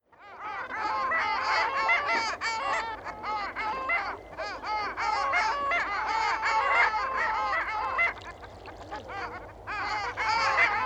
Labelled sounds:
Long-tailed Duck (Clangula hyemalis)
- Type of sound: song
- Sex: male
- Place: Hel, Powiat pucki, Pomorskie, Poland
- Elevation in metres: 0
- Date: 2023-03-19 15:45